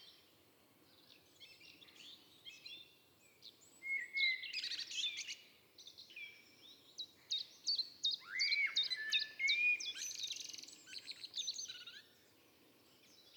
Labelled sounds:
Common Blackbird (Turdus merula)
- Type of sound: song